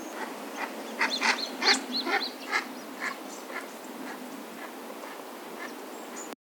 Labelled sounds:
Brazilian Teal (Amazonetta brasiliensis)
- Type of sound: flight call
- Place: Ubajay, Colón, Entre Ríos, Argentina
- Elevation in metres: 40
- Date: 2023-07-18 11:00